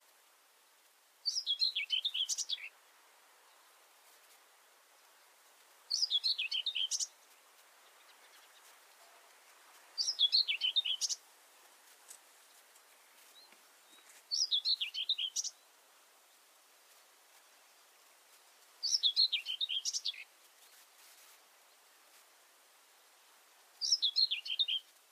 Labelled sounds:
Common Whitethroat (Curruca communis)
- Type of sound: song
- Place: Ostholstein (near Fehmarn), Schleswig-Holstein, Germany
- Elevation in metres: 0
- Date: 2015-06-07 10:14
- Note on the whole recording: Habitat: Agriculture